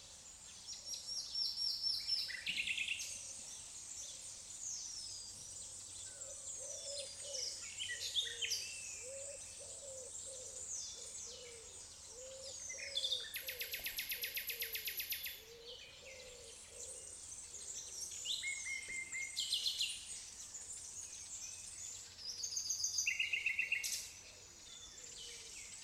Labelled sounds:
Common Nightingale (Luscinia megarhynchos)
- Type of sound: song